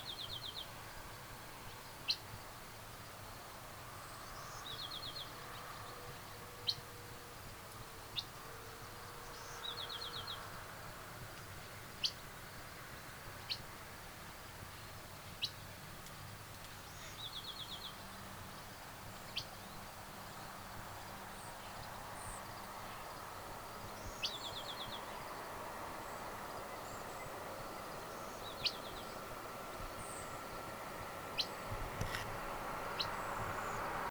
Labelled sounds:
Willow Flycatcher (Empidonax traillii)